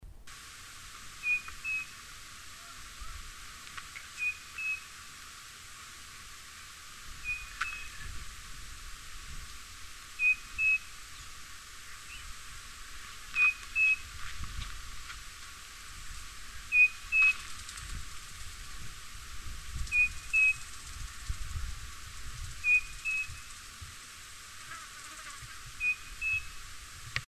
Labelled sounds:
Striped Cuckoo (Tapera naevia)
- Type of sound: song
- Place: Celendín, Cajamarca, Peru
- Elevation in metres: 2000
- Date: 2016-10-26 15:00